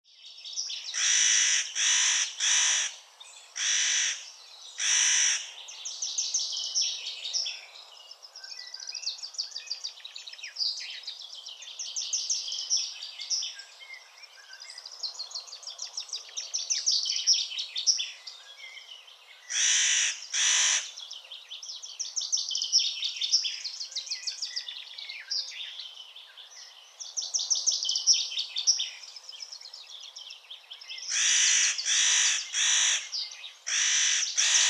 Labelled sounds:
Spotted Nutcracker (Nucifraga caryocatactes)
- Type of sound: call, song
- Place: Saunja, Noarootsi Parish, Lääne maakond, Estonia
- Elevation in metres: 0
- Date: 2018-06-08 07:42
- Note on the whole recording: Original intervals, including some very long ones. Slightly amplified. I don't know the small clear calls after 13:00. From the context I guess it is the same Nutcracker(song?) but was unable to find something comparable. Recorded from webcam White-tailed eagle (Merikotkas), Saunja bay, Lääne County, Estonia